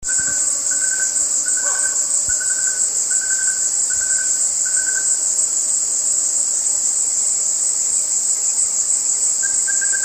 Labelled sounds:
Green Tinkerbird (Pogoniulus simplex)
- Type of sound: song
- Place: Arabuko-Sokoke Forest (northern part), Kenya
- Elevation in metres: 0
- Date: 2011-12-03 07:00